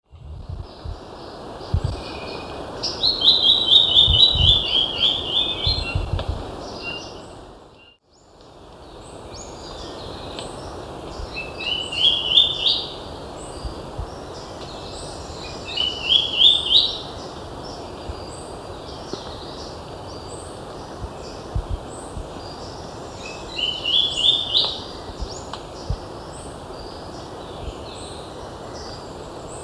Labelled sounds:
Grey-throated Leaftosser (Sclerurus albigularis)
- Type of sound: song
- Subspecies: zamorae
- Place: Morona-Santiago: w-slope Cord. de Cutucú, Ecuador
- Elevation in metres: 1330
- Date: 2002-08-14 06:10